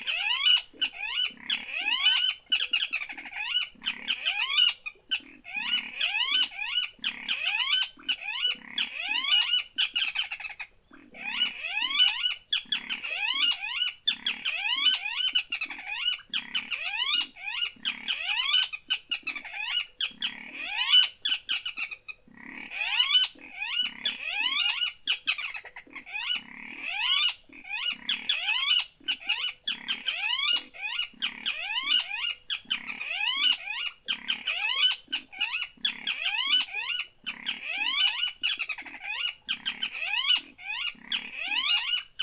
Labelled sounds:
Blackish Rail (Pardirallus nigricans)
- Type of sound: song